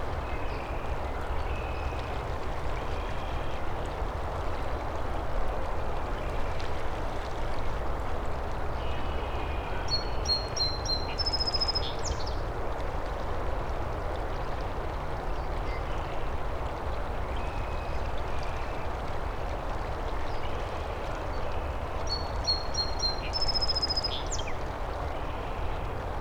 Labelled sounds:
Song Sparrow (Melospiza melodia)
- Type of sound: song